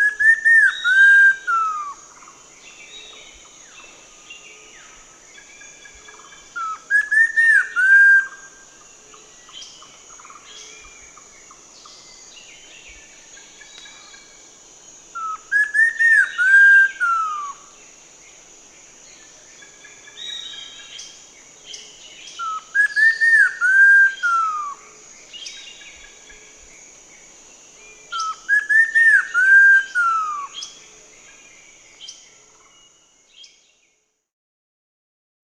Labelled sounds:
Black-throated Wren-Babbler (Turdinus atrigularis)
- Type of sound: song